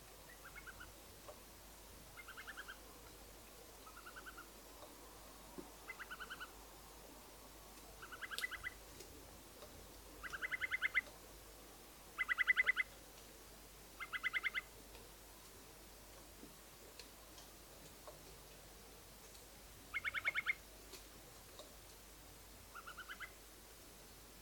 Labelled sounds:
Eurasian Whimbrel (Numenius phaeopus)
- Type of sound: nocturnal flight call
- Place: Ireland (near Upper Rathduff), Cork, County Cork, Ireland
- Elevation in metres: 160
- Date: 2023-04-29 05:00